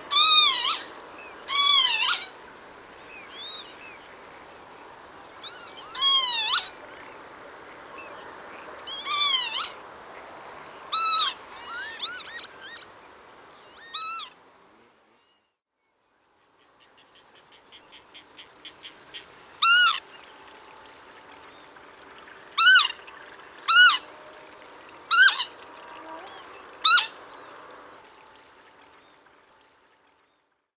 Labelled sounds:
Northern Lapwing (Vanellus vanellus)